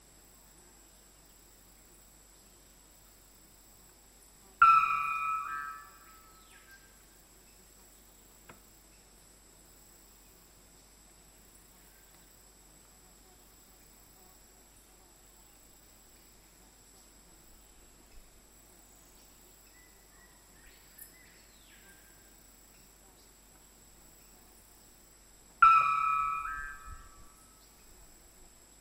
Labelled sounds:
White Bellbird (Procnias albus)
- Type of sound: song
- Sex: male
- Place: 9km E of RNR Tresor, Roura, Cayenne, French Guiana
- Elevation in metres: 320
- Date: 2012-09-07 13:02
- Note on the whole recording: Distance to mic. c.70m. Seen 30m above ground in subcanopy